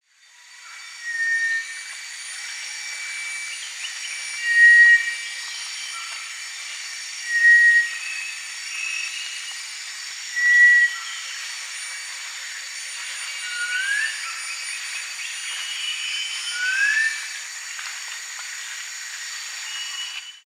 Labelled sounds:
Rufous-tailed Shama (Copsychus pyrropygus)
- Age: adult
- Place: Johor, Panti Forest Reserve, Bunker Trail, Malaysia
- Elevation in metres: 10
- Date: 2010-05-16 09:30